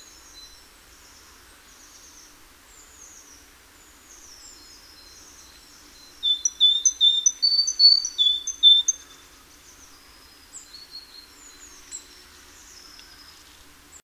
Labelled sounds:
Great Tit (Parus major)
- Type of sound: song